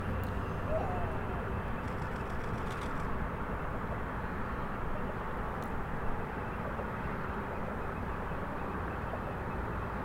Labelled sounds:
Yellow-crowned Night Heron (Nyctanassa violacea)
- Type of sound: call
- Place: Upper Township (near Ocean City), Cape May County, New Jersey, United States
- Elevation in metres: 0
- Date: 2021-04-08 01:00